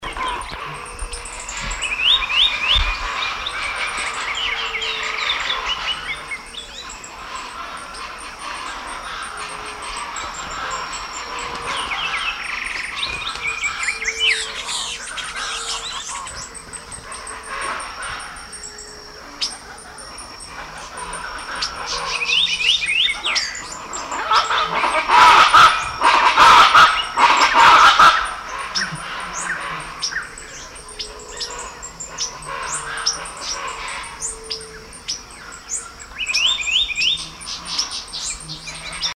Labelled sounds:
Helmeted Manakin (Antilophia galeata)
- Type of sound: song
- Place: Transpantaneira south of Pixaim, MT, Brazil
- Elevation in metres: 110
- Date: 2000-09-20 06:52